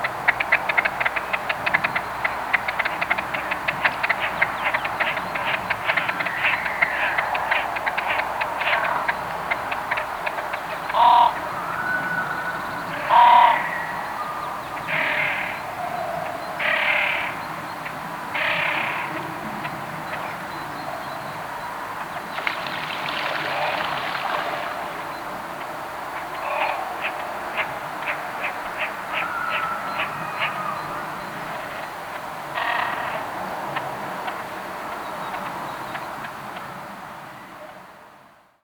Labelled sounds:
Great Crested Grebe (Podiceps cristatus)
- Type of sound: call